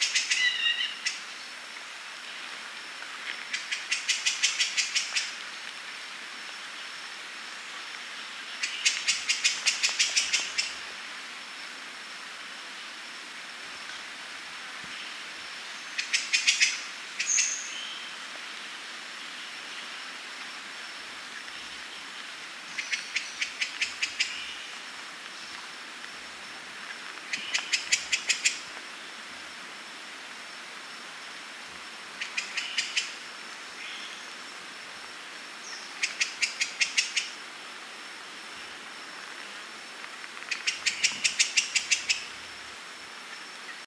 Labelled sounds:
Red-crowned Ant Tanager (Habia rubica)